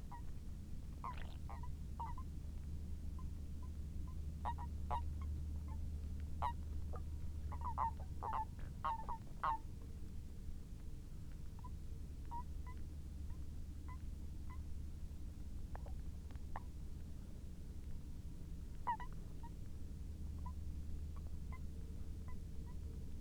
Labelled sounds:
Common Toad (Bufo bufo)
- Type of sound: advertisement call